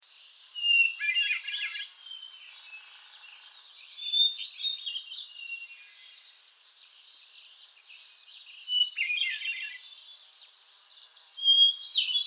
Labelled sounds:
Hermit Thrush (Catharus guttatus)
- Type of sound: dawn song
- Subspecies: auduboni
- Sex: male
- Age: adult
- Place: Blue Lookout Road, White Mountains, Greenlee County, Arizona, United States
- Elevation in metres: 2800
- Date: 2020-05-28 04:59
- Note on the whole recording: individual no 2 this morning, countersinging to individual No 1 (XC613652); not seen